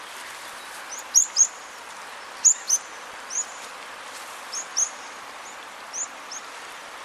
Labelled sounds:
European Rock Pipit (Anthus petrosus)
- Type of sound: flight call
- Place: Paimpol, Côtes-d'Armor, Bretagne, France
- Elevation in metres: 10
- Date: 2021-01-27 14:00